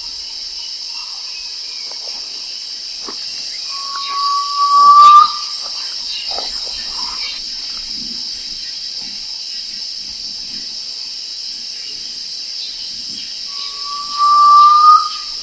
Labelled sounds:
Garnet Pitta (Erythropitta granatina)
- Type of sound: song